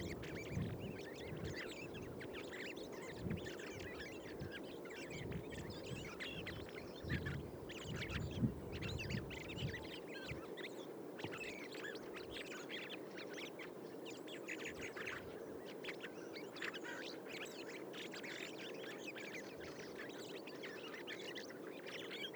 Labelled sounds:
Fieldfare (Turdus pilaris)